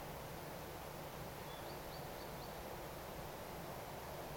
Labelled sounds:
Green Sandpiper (Tringa ochropus)
- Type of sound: flight call, nocturnal flight call
- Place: Châlons-en-Champagne, Marne, Grand Est, France
- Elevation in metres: 80
- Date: 2020-04-25 03:30